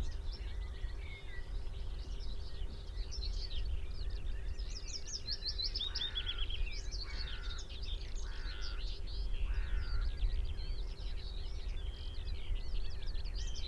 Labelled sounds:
Willow Warbler (Phylloscopus trochilus)
- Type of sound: song